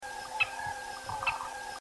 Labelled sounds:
Somali Courser (Cursorius somalensis)
- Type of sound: flight call
- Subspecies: littoralis
- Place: Mega-Soda area, Oromia, Ethiopia
- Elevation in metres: 1500
- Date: 2015-12-21
- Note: short recording only - batteries died during recording